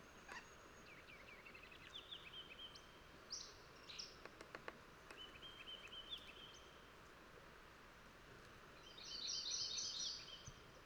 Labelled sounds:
Red-breasted Sapsucker (Sphyrapicus ruber)
- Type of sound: call